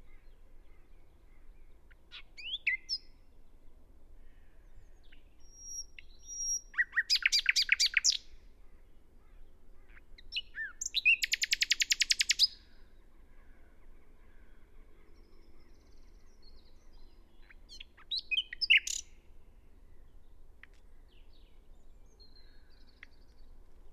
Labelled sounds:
Common Nightingale (Luscinia megarhynchos)
- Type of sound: song